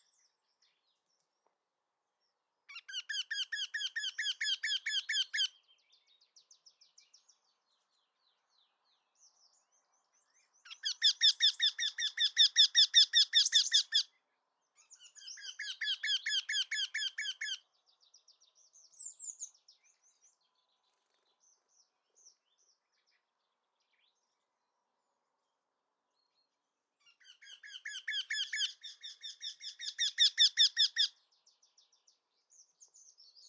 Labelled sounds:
Eurasian Wryneck (Jynx torquilla)